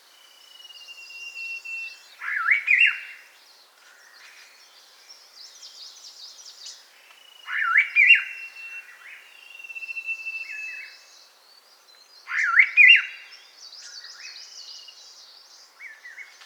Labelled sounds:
Silver-eared Laughingthrush (Trochalopteron melanostigma)
- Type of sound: song